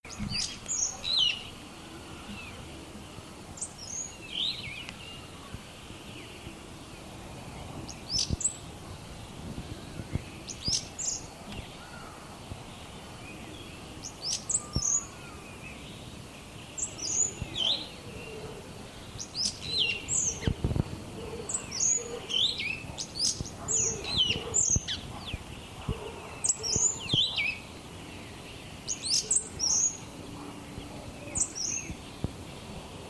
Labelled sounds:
Fiscal Flycatcher (Melaenornis silens)
- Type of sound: song
- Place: Grahamstown, Western District, Eastern Cape, South Africa
- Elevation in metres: 600
- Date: 2016-03-30 06:00
- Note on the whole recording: Bird seen calling from a small tree in the dawn chorus just before sunrise